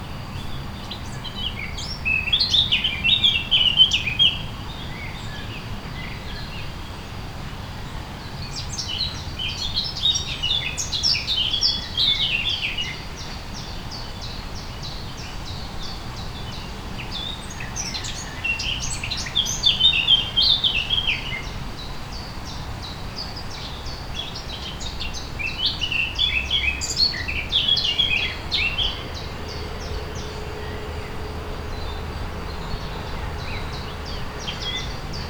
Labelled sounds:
Eurasian Blackcap (Sylvia atricapilla)
- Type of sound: song
- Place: Gemeinde Schlins (near Schlins), Feldkirch, Vorarlberg, Austria
- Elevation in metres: 550
- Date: 2021-06-11 14:30
- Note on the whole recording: ZOOM H4nPro + NTG1 + windshield (foam + dead cat) on tripod stative, uattended, no wind, low cut Mic OFF and Recorder OFF, COMP/LIMIT OFF, Gain 100%, Editing: amplified 20x, norm -3db, in our garden at the forest edge